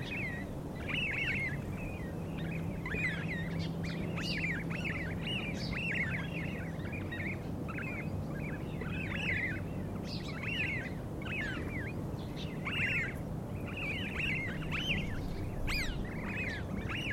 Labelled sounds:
Grey Hypocolius (Hypocolius ampelinus)
- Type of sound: call